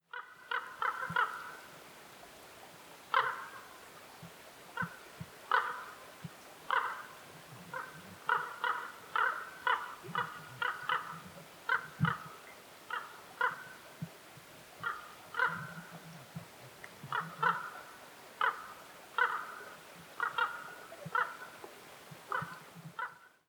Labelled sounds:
Northern Raven (Corvus corax)
- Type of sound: flight call
- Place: Théus, Hautes-Alpes, Provence-Alpes-Côte d'Azur, France
- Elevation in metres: 1200
- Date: 2015-11-16 15:00